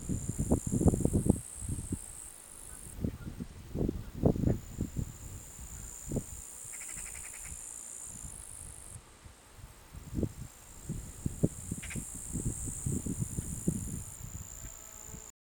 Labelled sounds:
Eurasian Magpie (Pica pica)
- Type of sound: call